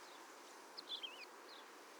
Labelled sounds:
Woodlark (Lullula arborea)
- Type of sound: flight call
- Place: La Hague, Manche, Normandie, France
- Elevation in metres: 80
- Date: 2020-10-19 09:00
- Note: migrateur